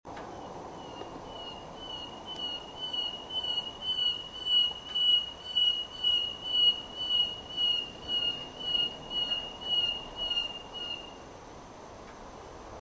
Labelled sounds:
Common Cicadabird (Edolisoma tenuirostre)
- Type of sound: song
- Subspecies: tenuirostre
- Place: Cassowary House, Kuranda, Queensland, Australia
- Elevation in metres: 360
- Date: 2013-11-01 18:00
- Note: This is the call of the male of the rainforest form which has this distinct whistled call quite unlike the southern birds. The alarm notes are similar and some birds from the drier country up here have a more grating raspy song. I have never heard this call in PNG, where they sound more like the southern birds with raspy songs